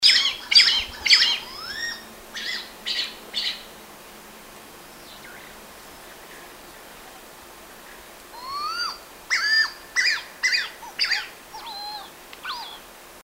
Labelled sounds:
Blood Pheasant (Ithaginis cruentus)
- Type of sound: call, song
- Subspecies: tibetanus
- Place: Rhododendron Garden, Thrumshingla, Bhutan
- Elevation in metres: 3700
- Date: 2012-11-16 14:00
- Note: Several birds responding to playback. At least two groups hiding in the Rhododendrons. A group of about 20 finally crossed the path in front of us on the way back up to the pass